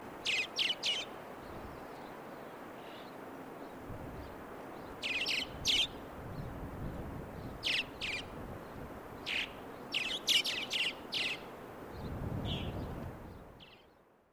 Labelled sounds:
Southern Martin (Progne elegans)
- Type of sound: call
- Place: Peninsula Valdes, Chubut, Argentina
- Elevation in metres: 30
- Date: 2017-11-07 16:30
- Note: Calling while seated